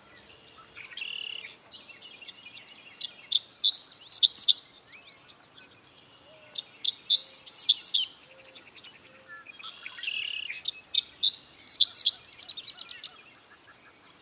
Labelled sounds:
Dickcissel (Spiza americana)
- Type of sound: song